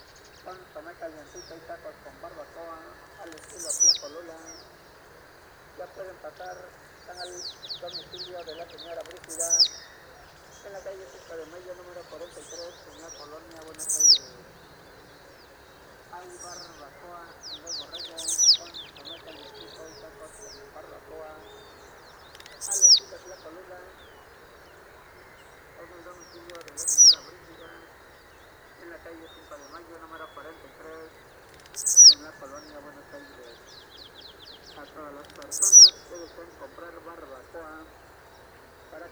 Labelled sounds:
Blue-black Grassquit (Volatinia jacarina)
- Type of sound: song